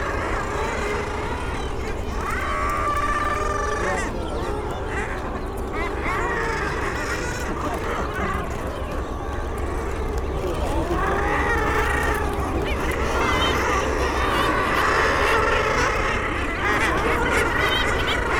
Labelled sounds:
Common Murre (Uria aalge)